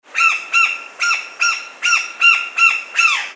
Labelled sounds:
Azure Jay (Cyanocorax caeruleus)
- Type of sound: song
- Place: Volta Velha, Santa Catarina, Brazil
- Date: 2000-07-15